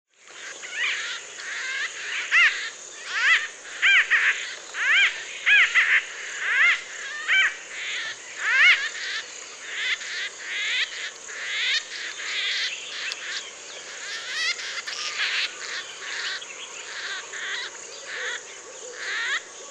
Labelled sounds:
White-fronted Bee-eater (Merops bullockoides)
- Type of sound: call
- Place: Shakawe River Lodge area, Botswana
- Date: 2016-11-20 17:00